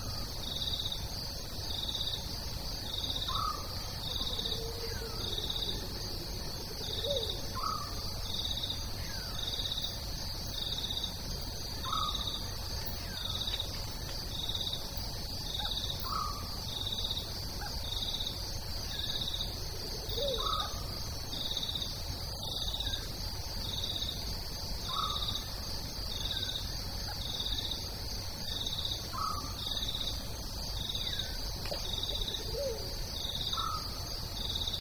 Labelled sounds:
Southern White-faced Owl (Ptilopsis granti)
- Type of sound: call